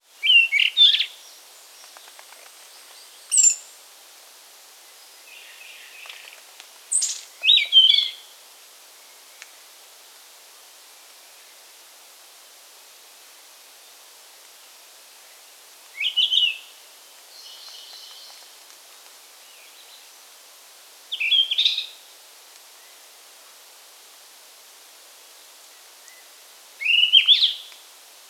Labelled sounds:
Yellow-rumped Flycatcher (Ficedula zanthopygia)
- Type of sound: song
- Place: 小龙门国家森林公园, Beijing, China
- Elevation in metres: 1200
- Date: 2023-05-27 19:00
- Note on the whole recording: male singing excitedly in the forest, frequently changing pearches, temperarely making tsz calls aside from its normal song